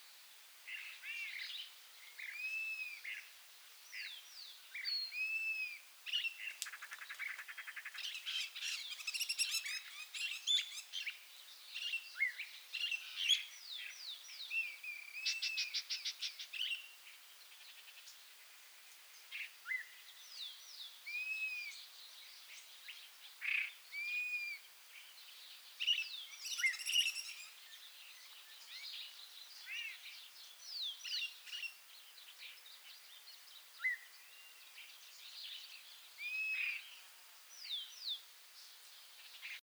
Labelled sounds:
Dusky-capped Flycatcher (Myiarchus tuberculifer)
- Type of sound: call